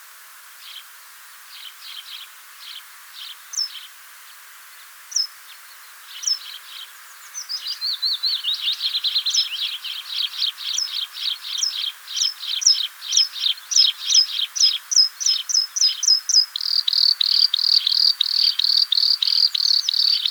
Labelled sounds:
Bluethroat (Luscinia svecica)
- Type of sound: imitation, song
- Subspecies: svecica
- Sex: male
- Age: adult
- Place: Straumsbukta SNI, Norway
- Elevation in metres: 10
- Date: 2022-05-30 10:00